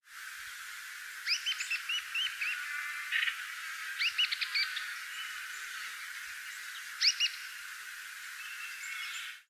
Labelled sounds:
Pied-crested Tit-Tyrant (Anairetes reguloides)
- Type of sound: call
- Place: Santa Eulalia Valley, Lima, Peru
- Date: 2008-08-10 09:00
- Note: ID certainty 70%. (Archiv. tape 539 side A track 157 seq. A)